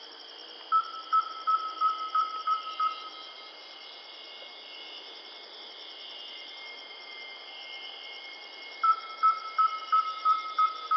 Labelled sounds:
Colima Pygmy Owl (Glaucidium palmarum)
- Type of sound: song